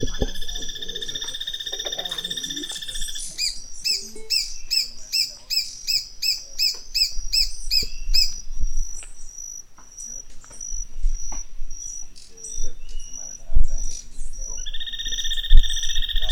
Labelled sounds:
Santa Marta Tapaculo (Scytalopus sanctaemartae)
- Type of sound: call, song
- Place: Santa Marta, Magdalena, Colombia
- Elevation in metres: 1600
- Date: 2020-03-03 16:30